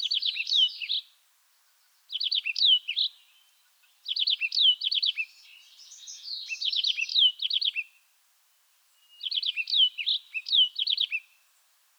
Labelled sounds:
Olive Warbler (Peucedramus taeniatus)
- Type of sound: dawn song